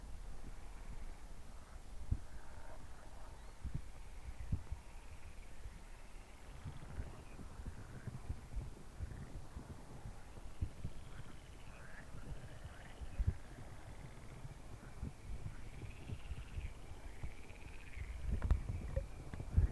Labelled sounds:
Baillon's Crake (Zapornia pusilla)
- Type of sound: call, song
- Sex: male
- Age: adult
- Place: Arrondissement d'Abbeville (near Port-le-Grand), Somme, Hauts-de-France, France
- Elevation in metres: 0
- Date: 2021-05-30 01:58
- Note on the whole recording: Sing, contact and territorial calls from one singing male and different others individuals present at this place. On a buffer of 200 m diameters, there was at least 3 singing males this night